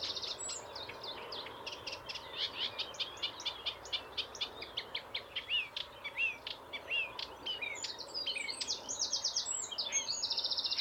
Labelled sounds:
Marsh Warbler (Acrocephalus palustris)
- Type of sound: song